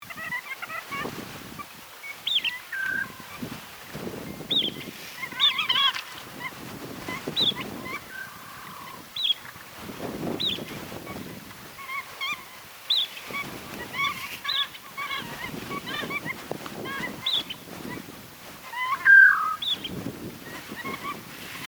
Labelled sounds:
Rufous-chested Plover (Charadrius modestus)
- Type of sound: call, flight call
- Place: R19-Strobel Plateau, Santa Cruz, Argentina
- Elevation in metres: 1000
- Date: 2019-02-01 19:30
- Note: Flying over